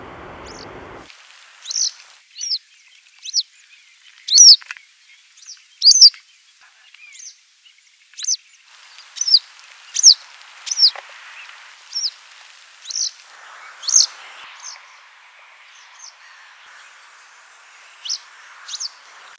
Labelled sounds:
Western Yellow Wagtail (Motacilla flava)
- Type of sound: flight call
- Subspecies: iberiae
- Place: Hyères, Var, Provence-Alpes-Côte d'Azur, France
- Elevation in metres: 0
- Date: 2017-06-22 19:30
- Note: A mix of calls produced by the local breeding population, showing almost all the spectrum of variation between flava and feldegg